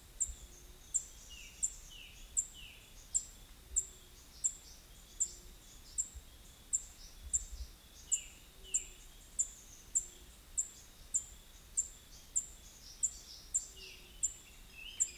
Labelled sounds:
Bronzy Inca (Coeligena coeligena)
- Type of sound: song